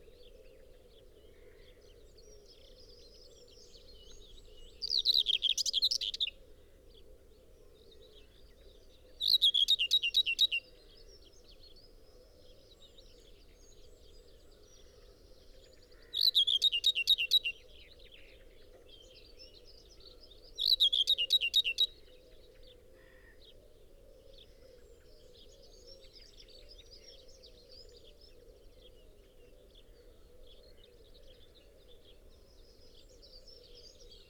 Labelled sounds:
Common Whitethroat (Curruca communis)